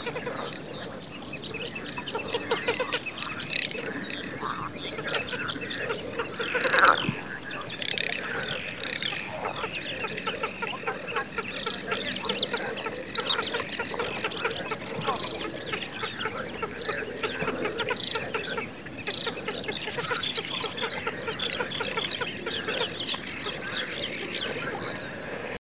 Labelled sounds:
Garganey (Spatula querquedula)
- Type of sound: call